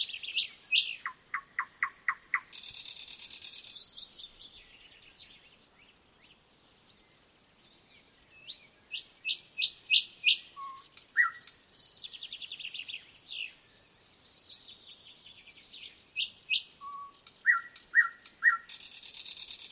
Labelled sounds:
Thrush Nightingale (Luscinia luscinia)
- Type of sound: song